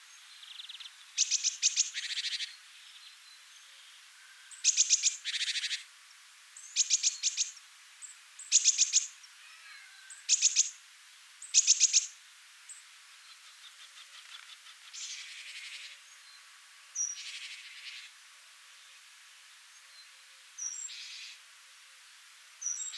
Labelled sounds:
Great Tit (Parus major)
- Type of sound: alarm call, call
- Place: Tombeek Kerkstraat (near Overijse), Vlaams-Brabant, Vlaanderen, Belgium
- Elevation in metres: 50
- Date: 2021-03-07 07:00